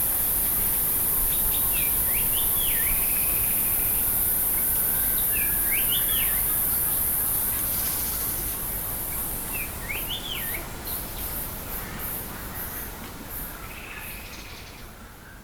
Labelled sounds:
Velvet-mantled Drongo (Dicrurus modestus)
- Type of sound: call